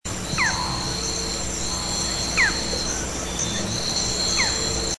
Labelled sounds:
Barred Forest Falcon (Micrastur ruficollis)
- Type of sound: call
- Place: Serrita, Serrita, Pernambuco, Brazil
- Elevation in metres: 420
- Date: 2009-04-19 18:00